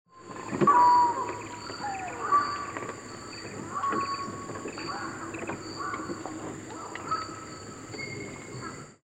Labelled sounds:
Grey-headed Fish Eagle (Haliaeetus ichthyaetus)
- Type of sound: call
- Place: Lower Kinabatangan River, Sabah, Borneo, Malaysia
- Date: 2017-02-11 16:30